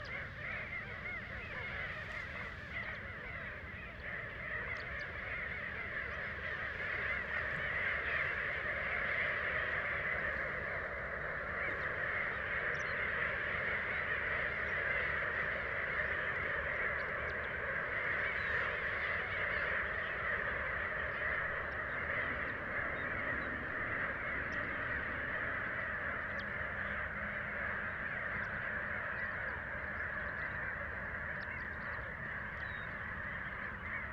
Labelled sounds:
Pin-tailed Sandgrouse (Pterocles alchata)
- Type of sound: flight call